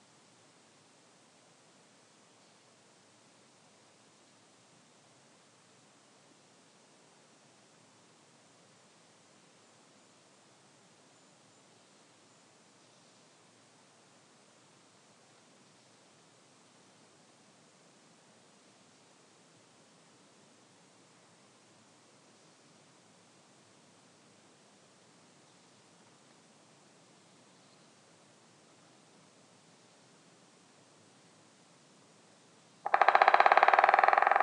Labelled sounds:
White-backed Woodpecker (Dendrocopos leucotos)
- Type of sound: drumming